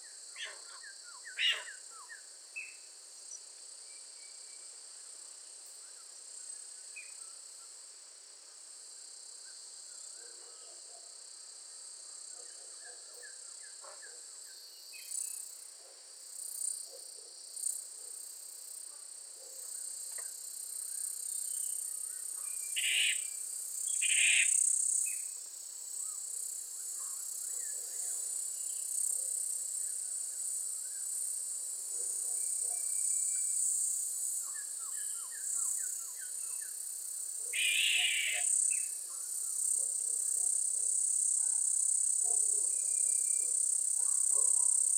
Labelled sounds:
Brown Fish Owl (Ketupa zeylonensis)
- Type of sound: Distraction display / agitation calls